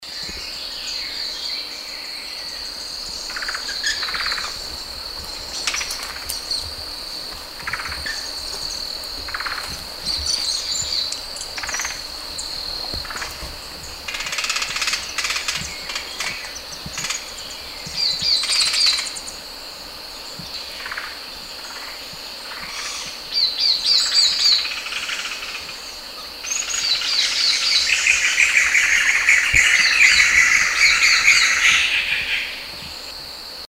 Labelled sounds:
White-headed Wood Hoopoe (Phoeniculus bollei)
- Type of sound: call, song
- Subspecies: okuensis
- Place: Mount Oku, Bamenda Highlands, Cameroon
- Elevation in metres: 2300
- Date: 2012-04-05
- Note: several birds moving through open forest